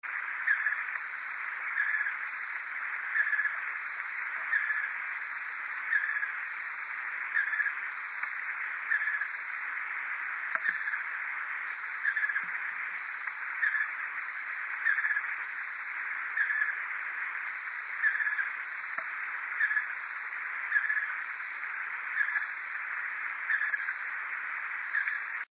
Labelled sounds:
Brazilian Ruby (Clytolaema rubricauda)
- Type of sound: song
- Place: Lajeado Alto, Parque Nacional da Serra do Itajaí, Guabiruba/Blumenau, Santa Catarina, Brazil
- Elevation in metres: 720
- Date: 2007-06-09